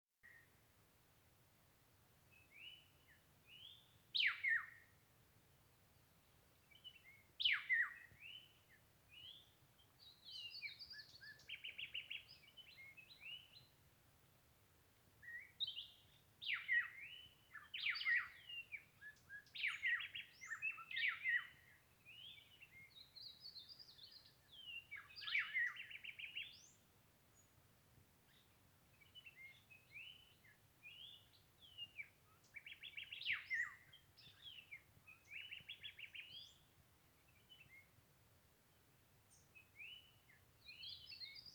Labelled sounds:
Rosy Thrush-tanager (Rhodinocichla rosea)
- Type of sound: song
- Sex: male
- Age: adult
- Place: Estacion biologica de Chamela, Jalisco, Mexico
- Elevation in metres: 60
- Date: 2019-05-09 09:00
- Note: 1 male singing in the bush. Recorded with Samsung A7, original in wav format, not modified